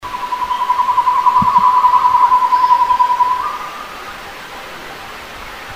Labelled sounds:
Asian Barred Owlet (Glaucidium cuculoides)
- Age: adult
- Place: Yongkola Highway at 1900m, Bhutan
- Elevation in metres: 1900
- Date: 2021-03-21 09:30